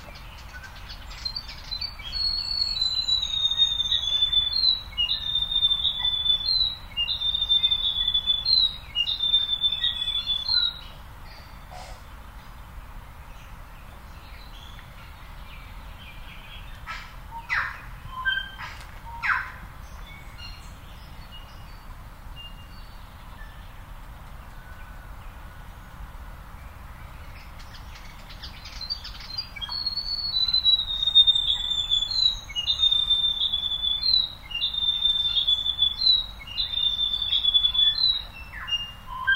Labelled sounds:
Grey Gerygone (Gerygone igata)